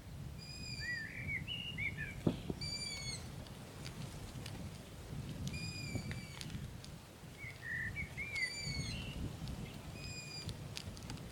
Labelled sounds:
Long-eared Owl (Asio otus)
- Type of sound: begging call